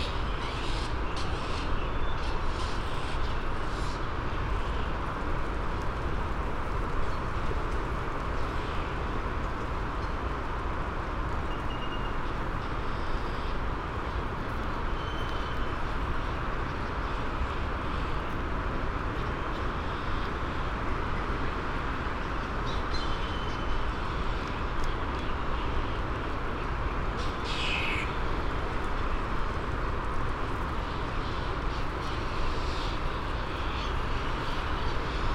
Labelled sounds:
Bonin Petrel (Pterodroma hypoleuca)